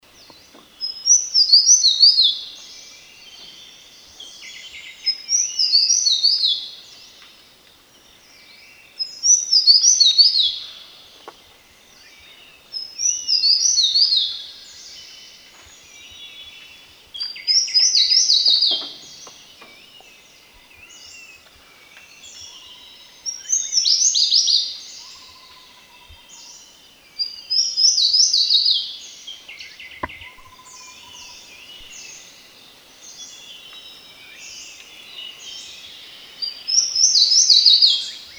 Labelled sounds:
Limestone Leaf Warbler (Phylloscopus calciatilis)
- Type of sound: song
- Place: Ba Be National Park, Ba Be District, Bac Kan province, Vietnam
- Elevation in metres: 260
- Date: 2013-04-13 07:30